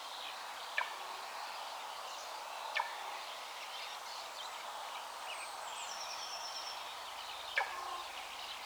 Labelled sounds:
Northern Raven (Corvus corax)
- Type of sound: flight call
- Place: Hov, Uppsala, Uppsala län, Sweden
- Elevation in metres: 30
- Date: 2024-03-04 12:14